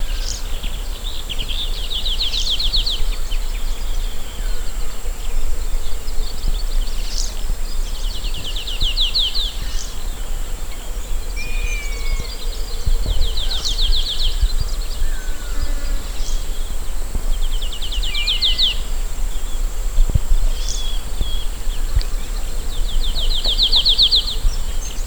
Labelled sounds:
Rand's Warbler (Randia pseudozosterops)
- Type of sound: song
- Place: Bemanevika, Bealanana District, Mahajanga Province, Madagascar
- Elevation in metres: 1600
- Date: 2020-12-04 08:10